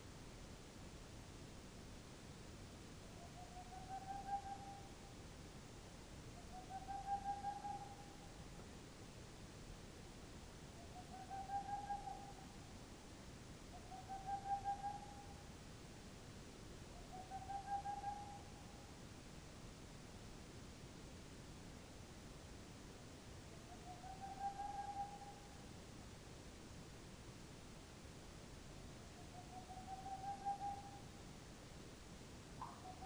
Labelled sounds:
Boreal Owl (Aegolius funereus)
- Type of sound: song